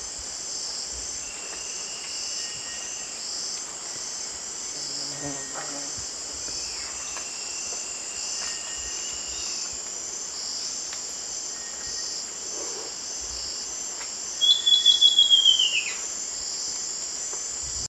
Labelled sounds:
Southern Chestnut-tailed Antbird (Sciaphylax hemimelaena)
- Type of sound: song